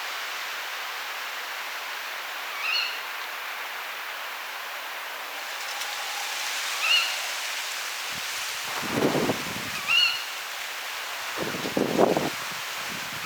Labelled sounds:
Tawny Owl (Strix aluco)
- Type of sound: call